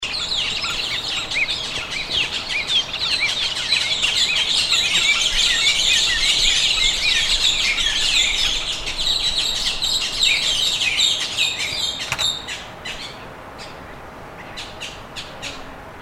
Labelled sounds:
Colombian Mountain Grackle (Macroagelaius subalaris)
- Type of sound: song
- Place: Soata (Reserva de Aves para Amazilia castaneiventris y Macroagelaius), Colombia
- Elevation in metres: 2450
- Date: 2012-07-03 06:09